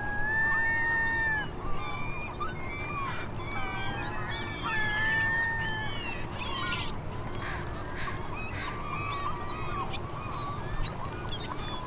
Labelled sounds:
Glaucous-winged Gull (Larus glaucescens)
- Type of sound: call